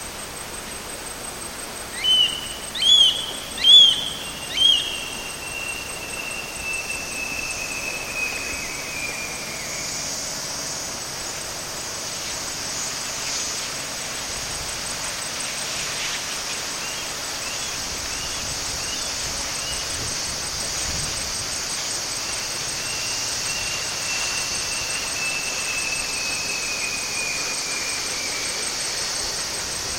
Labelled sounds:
Variable Goshawk (Accipiter hiogaster)
- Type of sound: call
- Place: Weda, Central Halmahera, North Maluku, Indonesia
- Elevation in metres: 200
- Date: 2013-09-17 11:30
- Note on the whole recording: Two perched birds but only one visible